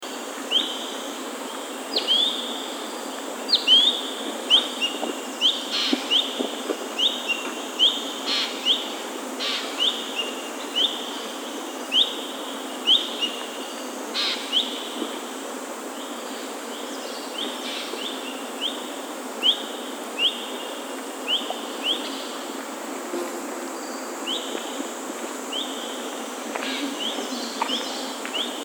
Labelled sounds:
Hair-crested Drongo (Dicrurus hottentottus)
- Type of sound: call
- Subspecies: brevirostris
- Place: hills near Changqing town, Shaanxi, China
- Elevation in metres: 1400
- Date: 2012-06-24 11:00
- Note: This species quite common in this area in hill forest, mostly seemed to be in small dispersed (family?) groups. Same bird or bird with that on XC113327